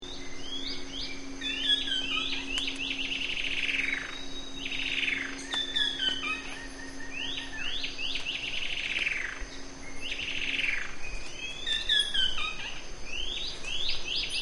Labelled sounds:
Bluish-slate Antshrike (Thamnomanes schistogynus)
- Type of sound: song
- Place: Manu Learning Center, Madre de Dios, Peru
- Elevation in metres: 500
- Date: 2011-06-16 07:25